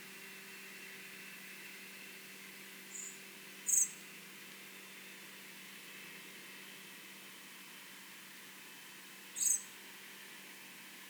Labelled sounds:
Common Blackbird (Turdus merula)